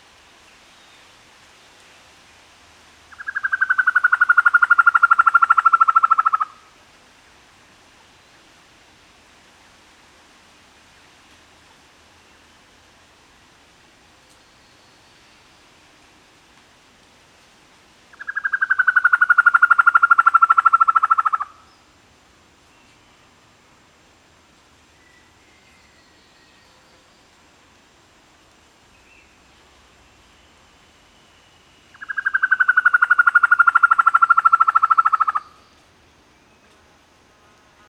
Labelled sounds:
Masked Antpitta (Hylopezus auricularis)
- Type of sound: song